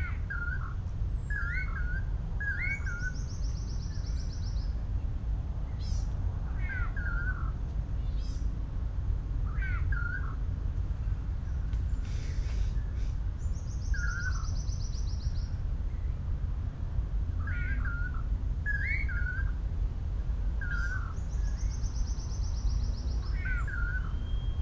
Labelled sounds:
White-browed Gnatcatcher (Polioptila bilineata)